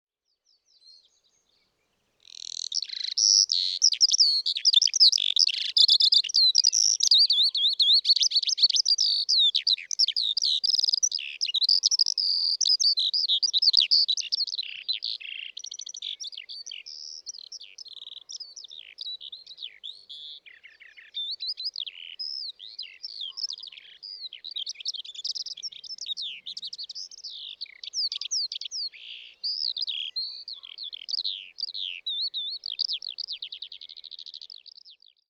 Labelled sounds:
Eurasian Skylark (Alauda arvensis)
- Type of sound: song
- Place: Kålsö, Mörkö, Södermanland, Sweden
- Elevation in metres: 0
- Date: 2024-04-13 08:20
- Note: SNR: 60 dB(ISO/ITU) Recorded: Area and habitat: Open fields next to an small canal bordered by reeds in an area with patches of old-growth mixed forest (Kålsö Nature Reserve). Bird observations: The Skylark takes off from ground and starts singing as it ascends towards the sky. Weather conditions: Partly cloudy. Temperature: 9°C/48°F. Gentle southwesterly breeze. Sound classification and description: Cramp, S. (ed.) (1988) The Birds of the Western Palearctic, Volume 5: Tyrant Flycatchers to Thrushes. Oxford University Press, Oxford. Other discernable species: